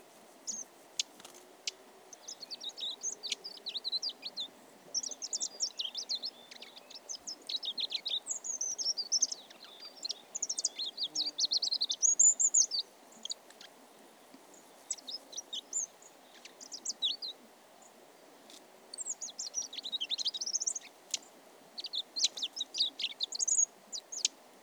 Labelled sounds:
Pallas's Leaf Warbler (Phylloscopus proregulus)
- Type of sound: call
- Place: Batshireet, Khentii, Mongolia
- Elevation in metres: 1200
- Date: 2018-09-19 08:00